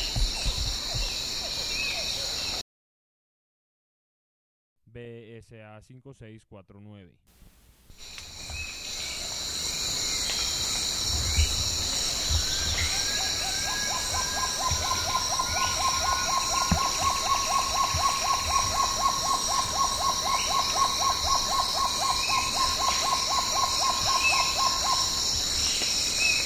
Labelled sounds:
Black-tailed Trogon (Trogon melanurus)